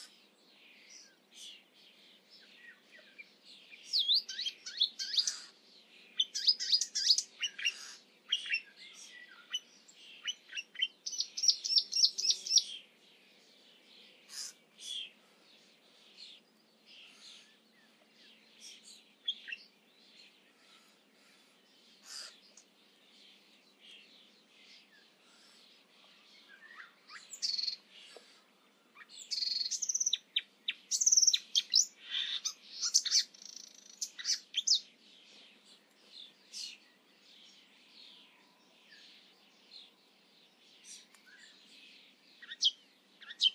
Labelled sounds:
Marsh Warbler (Acrocephalus palustris)
- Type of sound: song
- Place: Oder-Spree (near Storkow (Mark)), Brandenburg, Germany
- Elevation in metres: 40
- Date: 2020-05-21 05:23